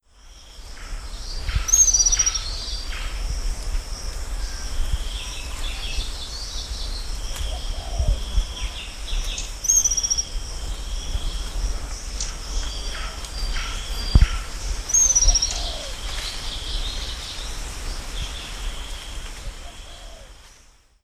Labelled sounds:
Sumba Brown Flycatcher (Muscicapa segregata)
- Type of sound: song
- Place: Nggaha Oriangu, Kabupaten Sumba Timur, Nusa Tenggara Timur, Indonesia
- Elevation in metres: 650
- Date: 2016-04-19 13:00